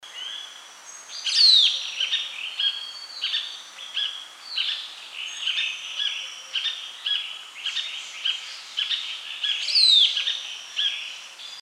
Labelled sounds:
Javan Cuckooshrike (Coracina javensis)
- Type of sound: call
- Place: Mt Ijen access road, Kabupaten Banyuwangi, Jawa Timur, Indonesia
- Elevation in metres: 1700
- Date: 2019-02-20 07:27